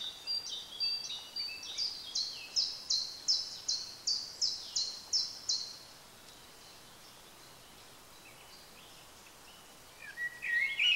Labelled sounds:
Black Woodpecker (Dryocopus martius)